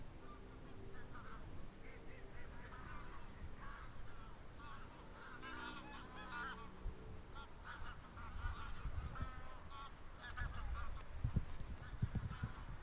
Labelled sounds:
Greylag Goose (Anser anser)
- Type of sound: nocturnal flight call
- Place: Gmina Żytno (near Pukarzów), Powiat radomszczański, województwo łódzkie, Poland
- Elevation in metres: 220
- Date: 2019-11-17 17:00
- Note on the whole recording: Flight of about 50 birds to the east